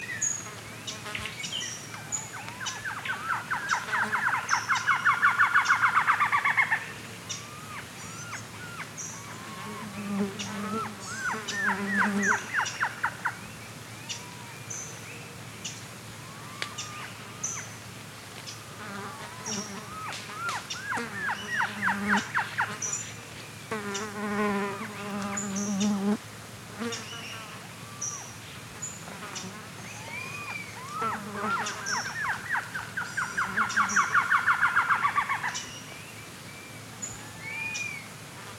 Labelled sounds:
Citreoline Trogon (Trogon citreolus)
- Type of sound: song
- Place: Playa de Oro Road, Colima, Mexico
- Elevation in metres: 0
- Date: 2002-03-28 09:00
- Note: ID certainty 100%. (Archiv. tape 143 side A track 40 seq. B)